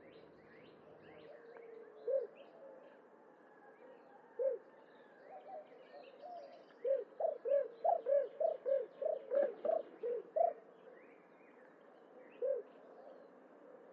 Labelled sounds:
Russet-crowned Motmot (Momotus mexicanus)
- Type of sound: call